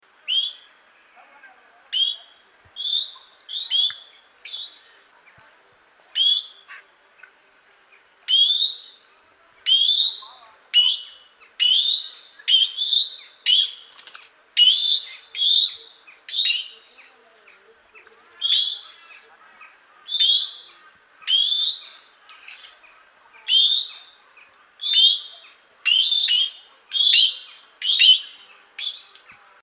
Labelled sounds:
Yellow-fronted Parrot (Poicephalus flavifrons)
- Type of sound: call
- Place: Wondo Genet, Oromia, Ethiopia
- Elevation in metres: 2100
- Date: 2015-12-23